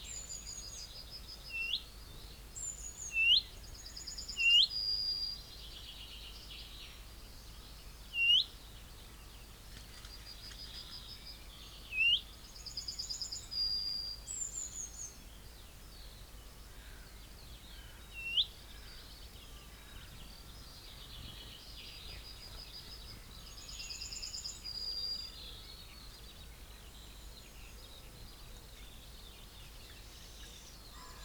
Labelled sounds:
Willow Warbler (Phylloscopus trochilus)
- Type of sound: call
- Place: Ryedale District (near West Lutton), North Yorkshire, England, United Kingdom
- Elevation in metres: 100
- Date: 2016-06-25 06:07
- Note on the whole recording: Willow warbler call ... not filtered ... open lavalier mics clipped to clothes pegs ... fastened to branch ... recorded close to nest site ... background noise ... time edited